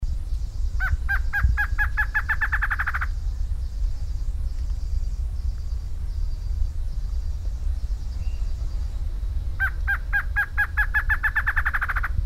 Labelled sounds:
Sooretama Slaty Antshrike (Thamnophilus ambiguus)
- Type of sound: song
- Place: Marliéria, Marliéria, Minas Gerais, Brazil
- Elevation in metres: 550
- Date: 2015-10-17 16:00